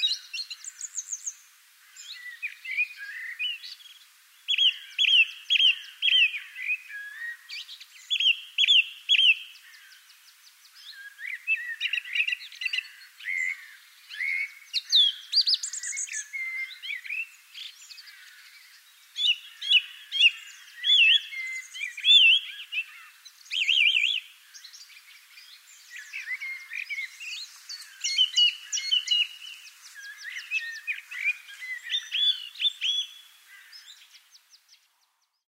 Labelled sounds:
Song Thrush (Turdus philomelos)
- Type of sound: song